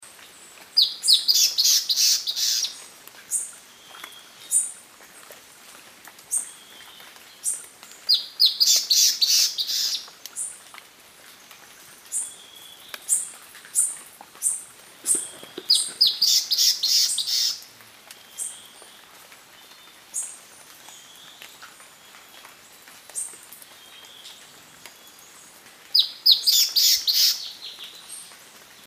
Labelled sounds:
Streak-headed Antbird (Drymophila striaticeps)
- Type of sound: song
- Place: Mindo, Pichincha, Ecuador
- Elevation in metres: 2050
- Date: 2020-03-09 08:30